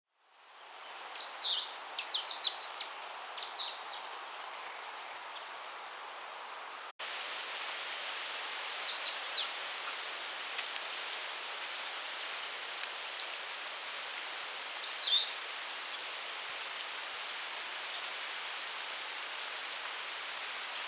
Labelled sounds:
Greenish Elaenia (Myiopagis viridicata)
- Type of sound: call
- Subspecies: jaliscensis
- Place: Sierra Madre del Sur, Oaxaca, Mexico
- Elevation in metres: 1950
- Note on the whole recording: Edited for time. Sound breaks indicate edits